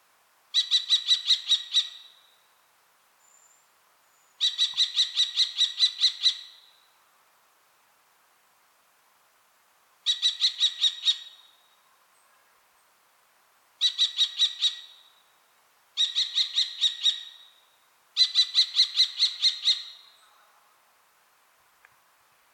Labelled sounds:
Common Kestrel (Falco tinnunculus)
- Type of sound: alarm call